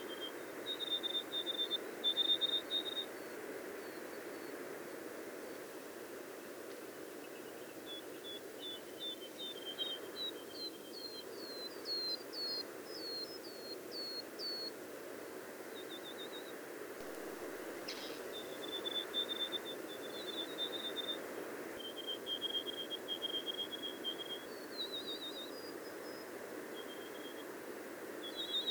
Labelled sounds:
Eastern Ground Parrot (Pezoporus wallicus)
- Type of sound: song